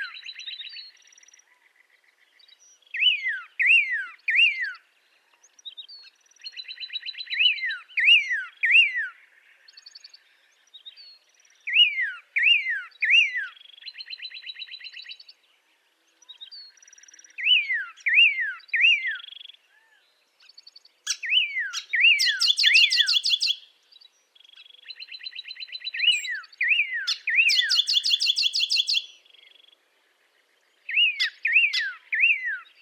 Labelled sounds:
Pyrrhuloxia (Cardinalis sinuatus)
- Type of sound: song